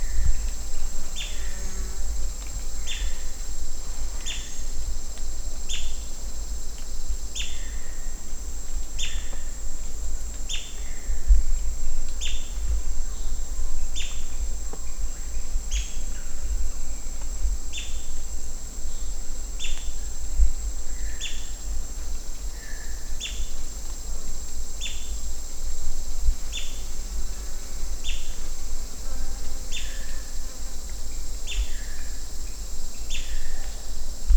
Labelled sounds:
White-crested Spadebill (Platyrinchus platyrhynchos)
- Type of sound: call
- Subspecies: amazonicus
- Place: Reserva Biologica do Gurupi, Brazil
- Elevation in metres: 190
- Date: 2013-07-09 08:30